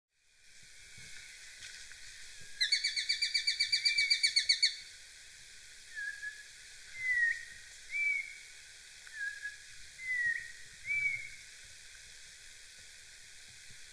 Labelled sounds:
White-breasted Hawk (Accipiter chionogaster)
- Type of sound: call, song
- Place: Area Natural Protegida La Montañona, Chalatenango, El Salvador
- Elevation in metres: 1400
- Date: 2014-07-09 17:00
- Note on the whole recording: There were 2 birds calling each other, but at the moment the recording was done, only one bird was vocalizing